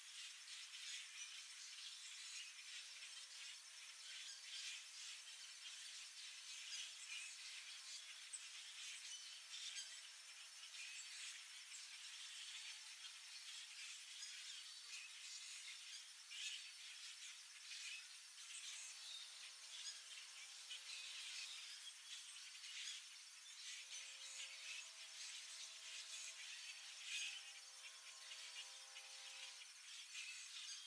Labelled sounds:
Common Grackle (Quiscalus quiscula)
- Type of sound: call, song
- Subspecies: stonei
- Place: Dover, Kent County, Delaware, United States
- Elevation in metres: 10
- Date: 2015-10-20 13:00
- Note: Filtered wind noise. Chip notes starting at 0:8 are Ruby-crowned Kinglet